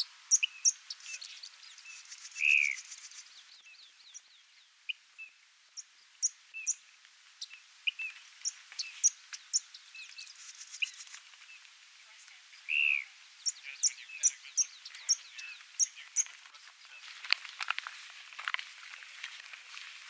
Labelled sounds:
White-vented Violetear (Colibri serrirostris)
- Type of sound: call